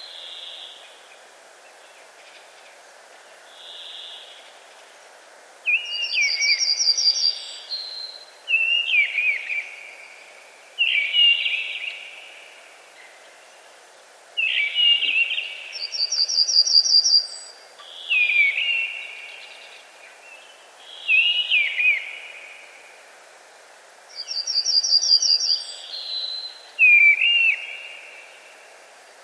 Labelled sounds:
Mistle Thrush (Turdus viscivorus)
- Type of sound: song